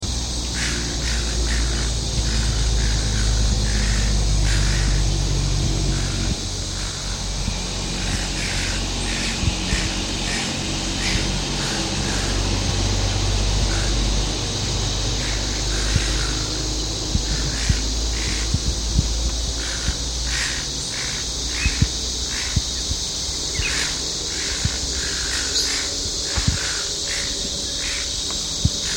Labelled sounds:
White-headed Wren (Campylorhynchus albobrunneus)
- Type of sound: call
- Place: Achiote Road, Colón, Panama
- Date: 2007-08-22 11:00
- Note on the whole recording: The first time I've heard this species, live or recorded- a flock of about a dozen birds was sharing this corvid-like call. A bit of traffic noise in the background